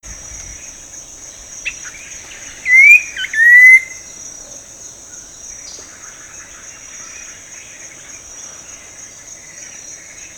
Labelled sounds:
Tanzanian Illadopsis (Illadopsis distans)
- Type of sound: song
- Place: Pugu Hills Nature Forest, Tanzania
- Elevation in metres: 216
- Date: 2021-01-23 06:20
- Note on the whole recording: Same as Same as XC717029